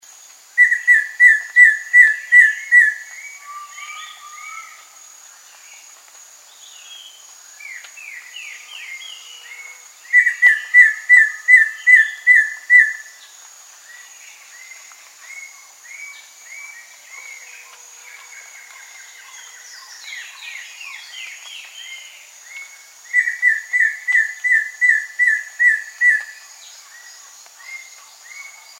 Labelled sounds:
Goeldi's Antbird (Percnostola goeldii)
- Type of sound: song
- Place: Manu Wildlife Centre, Madre de Dios, Peru
- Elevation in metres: 260
- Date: 2003-05-21 07:00